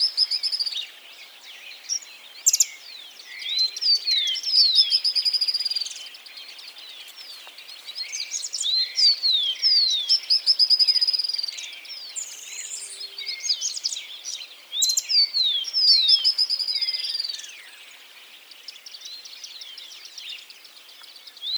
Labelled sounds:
White-bellied Tyrannulet (Serpophaga munda)
- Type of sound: song